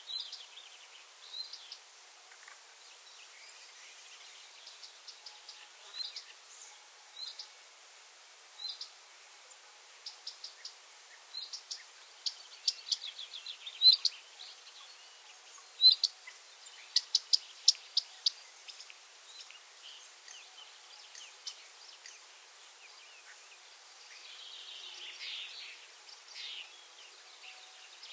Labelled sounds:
Common Redstart (Phoenicurus phoenicurus)